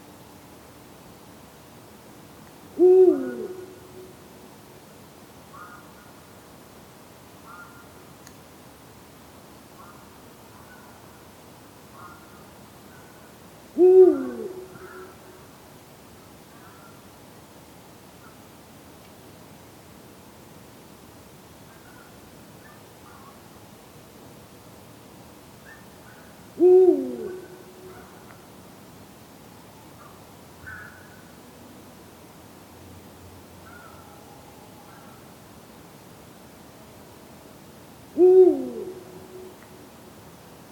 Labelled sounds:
Eurasian Eagle-Owl (Bubo bubo)
- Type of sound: song